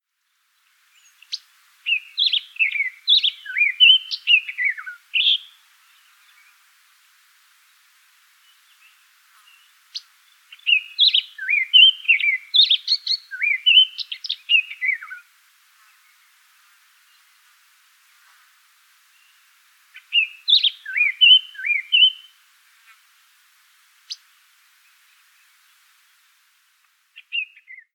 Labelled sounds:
White-browed Scrub Robin (Cercotrichas leucophrys)
- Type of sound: song
- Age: adult
- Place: City of Matlosana, Southern DC, North West, South Africa
- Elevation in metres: 1400
- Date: 2020-02-20 16:30
- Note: Bird calling from top of tall tree